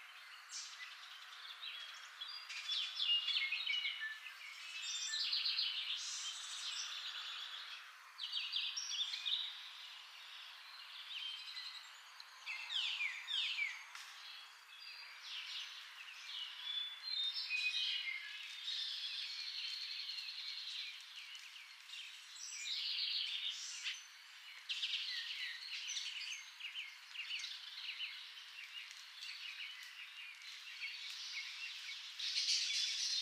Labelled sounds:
Bullock's Oriole (Icterus bullockii)